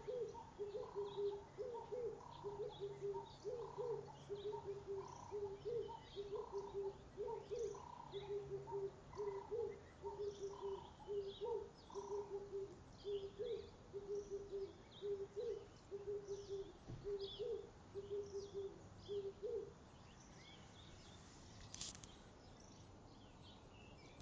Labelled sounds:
Red-eyed Dove (Streptopelia semitorquata)
- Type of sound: call